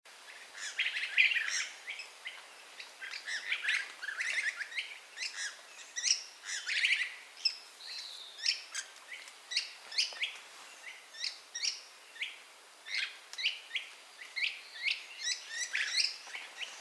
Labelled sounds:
Brown-crested Flycatcher (Myiarchus tyrannulus)
- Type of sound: call
- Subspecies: magister
- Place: Cave Creek Canyon, Main Fork, Chiricahua Mountains, Cochise County, Arizona, United States
- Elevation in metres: 1500
- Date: 2012-07-19 08:26